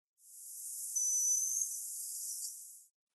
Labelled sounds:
Bronze-brown Cowbird (Molothrus armenti)
- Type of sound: song
- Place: Cano Clarin Viejo (frente a Barranquilla desde Palermo, sobre el rio Magdalena), Parque Nacional Isla de Salamanca, Magdalena, Colombia
- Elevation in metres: 3
- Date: 2001-05-15